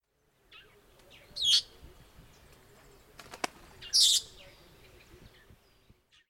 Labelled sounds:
Red-bellied Parrot (Poicephalus rufiventris)
- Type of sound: flight call
- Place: Simbo Beach Resort, Lake Langano, Oromia, Ethiopia
- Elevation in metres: 1600
- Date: 2019-04-02 07:00